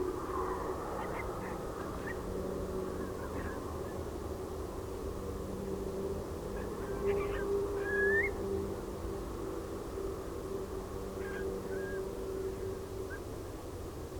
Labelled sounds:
Eurasian Whimbrel (Numenius phaeopus)
- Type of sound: nocturnal flight call
- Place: Tjele, Viborg Municipality, Central Denmark Region, Denmark
- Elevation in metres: 10
- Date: 2024-04-07 22:00